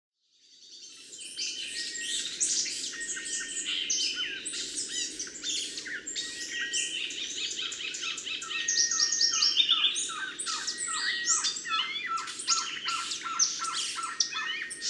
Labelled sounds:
Violaceous Euphonia (Euphonia violacea)
- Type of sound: song
- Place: Peperpot, Commewijne, Suriname
- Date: 2007-03-14